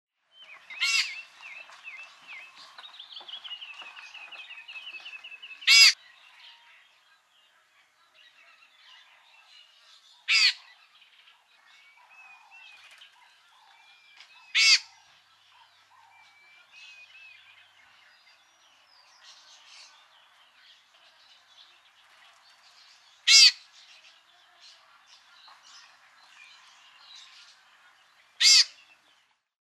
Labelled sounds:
Ashy Starling (Lamprotornis unicolor)
- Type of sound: call
- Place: Tarangire National Park, Manyara, Tanzania
- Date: 2019-10-29 08:15